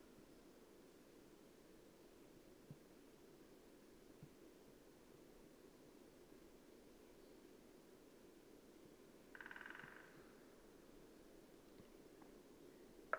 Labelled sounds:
Great Spotted Woodpecker (Dendrocopos major)
- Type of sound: drumming